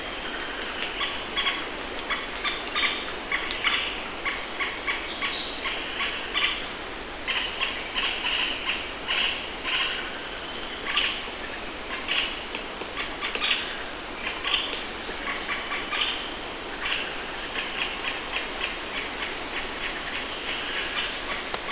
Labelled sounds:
Pale-billed Woodpecker (Campephilus guatemalensis)
- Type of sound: call